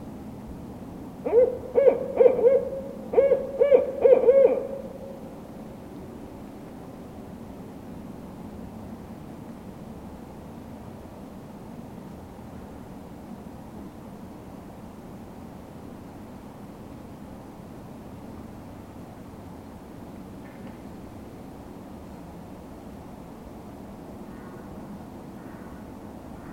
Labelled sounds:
Barred Owl (Strix varia)
- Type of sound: song